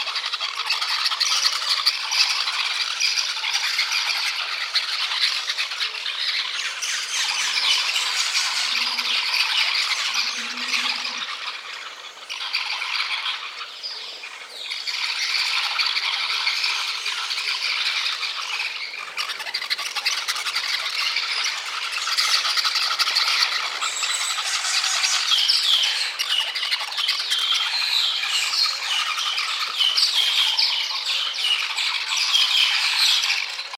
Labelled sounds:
South African Cliff Swallow (Petrochelidon spilodera)
- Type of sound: colony